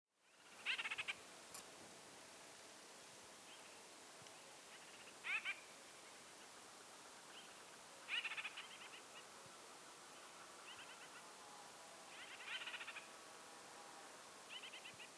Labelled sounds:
White-winged Grosbeak (Mycerobas carnipes)
- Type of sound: call
- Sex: female
- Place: Ziarat, Golestan Province, Iran
- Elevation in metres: 2400
- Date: 2022-04-27 08:45